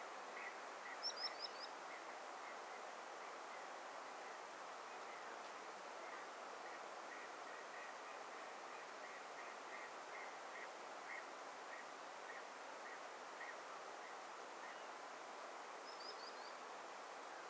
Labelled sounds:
Common Sandpiper (Actitis hypoleucos)
- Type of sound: call, nocturnal flight call
- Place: Knott End-on-Sea, Fylde, Lancashire, England, United Kingdom
- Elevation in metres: 0
- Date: 2016-06-25 01:34